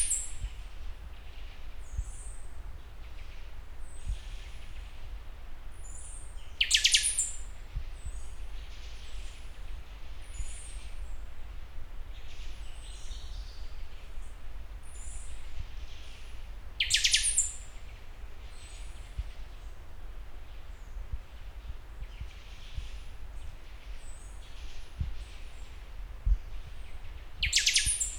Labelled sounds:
Buffy-fronted Seedeater (Sporophila frontalis)
- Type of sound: song